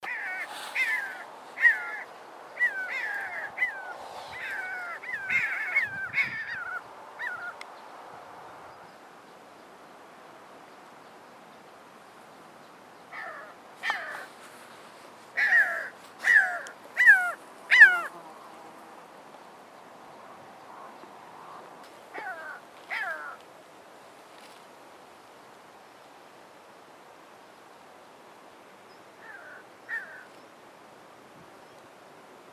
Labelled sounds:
Jackal Buzzard (Buteo rufofuscus)
- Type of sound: flight call
- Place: Grahamstown, Western District, Eastern Cape, South Africa
- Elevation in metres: 650
- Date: 2019-09-21 08:30
- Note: Two Jackal Buzzards seen calling while spiraling upwards until they were far away over a hillside in springtime